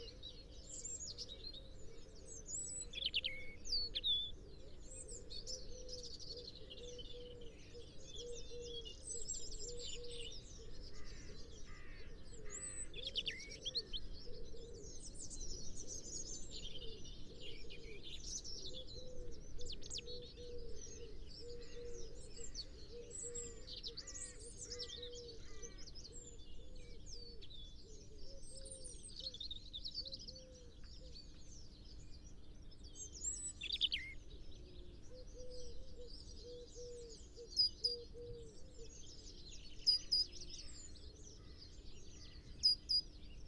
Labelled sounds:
European Robin (Erithacus rubecula)
- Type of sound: song